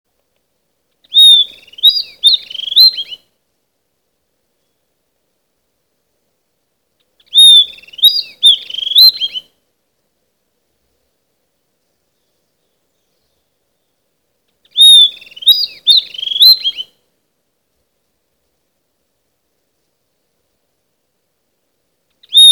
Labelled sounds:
Southern Antpipit (Corythopis delalandi)
- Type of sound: song
- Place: Poções, Bahia, Brazil
- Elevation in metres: 1000
- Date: 2016-10-26 08:30